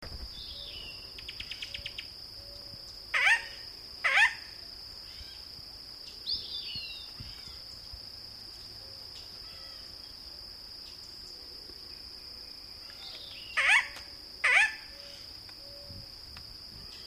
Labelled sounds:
Cuban Green Woodpecker (Xiphidiopicus percussus)
- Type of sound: song
- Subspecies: percussus
- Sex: male
- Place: La Turba, Cienaga Zapata, Matanzas, Cuba
- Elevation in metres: 1
- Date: 2013-03-18 08:25
- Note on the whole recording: Recording not modified in any way. In 10 days in Cuba this species was observed most days, but this type of call was the only one heard. Bird was around 5m up a tree in quite open swamp woodland